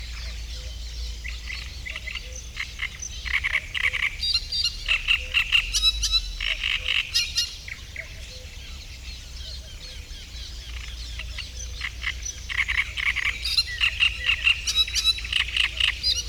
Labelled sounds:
Great Reed Warbler (Acrocephalus arundinaceus)
- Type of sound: song
- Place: Gmina Tykocin (near Kiermusy), białostocki, Podlaskie Voivodeship, Poland
- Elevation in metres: 100
- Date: 2014-05-15 07:24